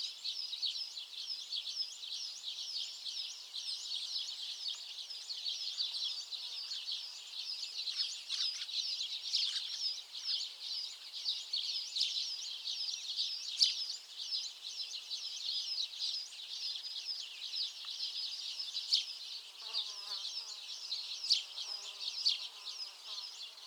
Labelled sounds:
Spanish Sparrow (Passer hispaniolensis)